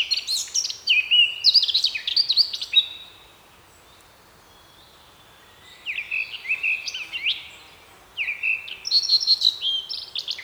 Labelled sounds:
Eurasian Blackcap (Sylvia atricapilla)
- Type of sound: song